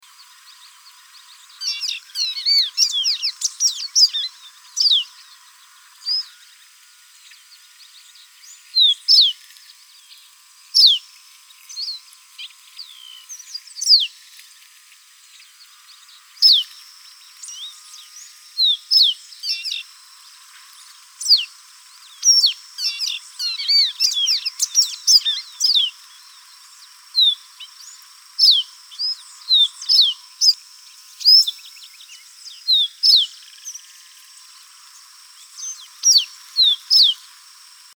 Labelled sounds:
Pearly-bellied Seedeater (Sporophila pileata)
- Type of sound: call, song
- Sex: male
- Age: juvenile
- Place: Santa Bárbara D'Oeste, São Paulo, Brazil
- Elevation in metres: 600
- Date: 2014-01-24 09:00